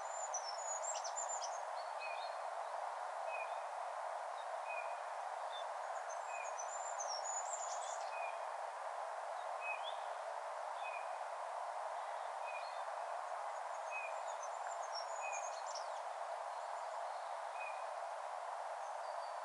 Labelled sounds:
Eurasian Bullfinch (Pyrrhula pyrrhula)